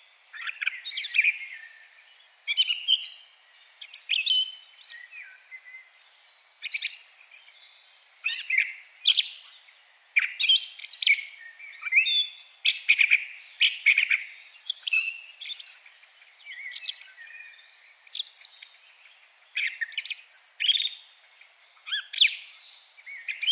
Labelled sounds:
Song Thrush (Turdus philomelos)